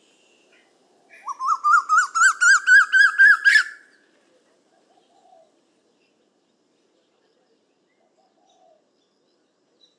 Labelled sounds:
Asian Koel (Eudynamys scolopaceus)
- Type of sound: call
- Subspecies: chinensis
- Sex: male
- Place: Mai Po NR, Hong Kong, China
- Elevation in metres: 5
- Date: 2019-05-29 17:30
- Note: Chasing another male. 8dB NR